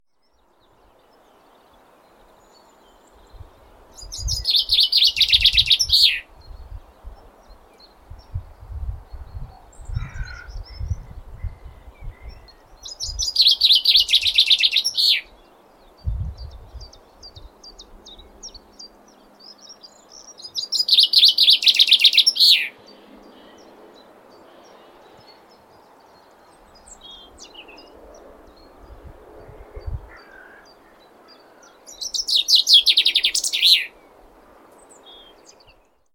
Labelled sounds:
Common Chaffinch (Fringilla coelebs)
- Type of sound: song
- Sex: male
- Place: Guerlédan, Côtes-d'Armor, Bretagne, France
- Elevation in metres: 130
- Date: 2021-03-18 14:30